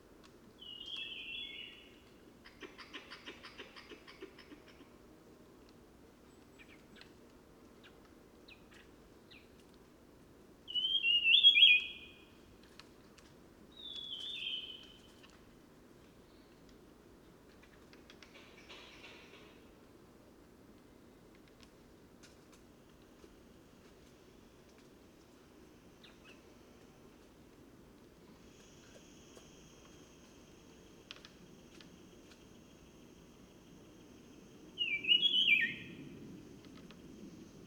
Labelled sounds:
Dusky Fulvetta (Schoeniparus brunneus)
- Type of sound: song